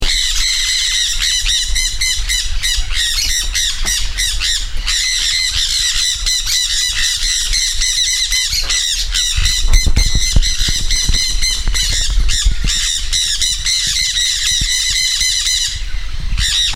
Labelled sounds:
Jandaya Parakeet (Aratinga jandaya)
- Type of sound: flight call
- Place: Brazil rio São Vicente, São Domingos, Goiás, Brazil
- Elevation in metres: 600
- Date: 2009-11-21 09:00